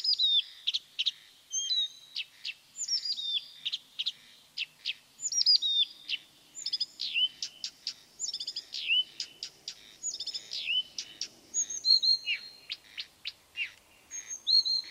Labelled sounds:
Blyth's Reed Warbler (Acrocephalus dumetorum)
- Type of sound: song